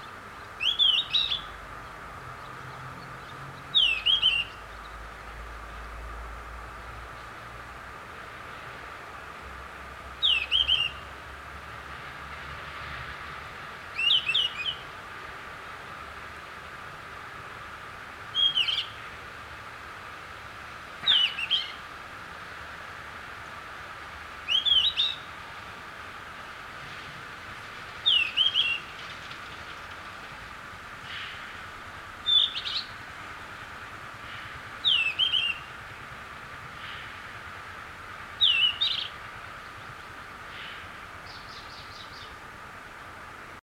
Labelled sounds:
Yellow-rumped Flycatcher (Ficedula zanthopygia)
- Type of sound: song